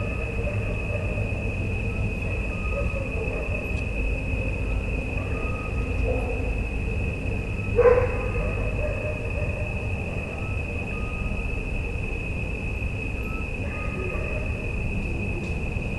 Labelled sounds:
Eurasian Scops Owl (Otus scops)
- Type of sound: song